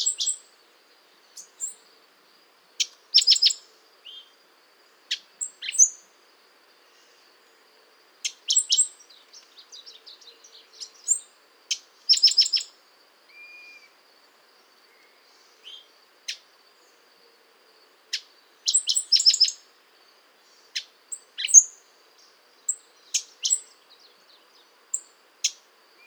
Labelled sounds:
Five-striped Sparrow (Amphispizopsis quinquestriata)
- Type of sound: song